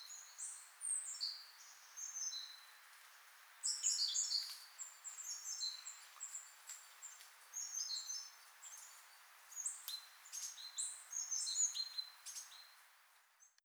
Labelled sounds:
Great Tit (Parus major)
- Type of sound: song